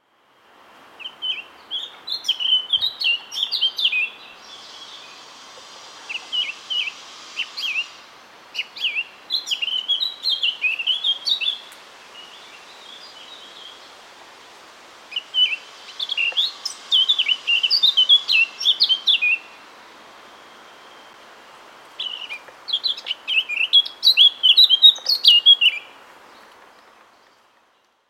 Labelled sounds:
Eurasian Blackcap (Sylvia atricapilla)
- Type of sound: song
- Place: Park Wolności (near Pabianice), Pabianice County, Łódź Voivodeship, Poland
- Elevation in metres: 200
- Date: 2022-07-13 13:00